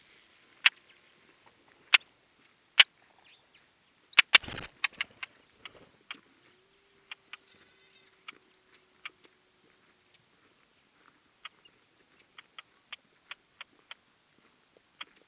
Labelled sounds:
Northern Wheatear (Oenanthe oenanthe)
- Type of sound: call
- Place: Chandmani, Khovd, Mongolia
- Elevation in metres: 3200
- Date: 2022-08-27 07:00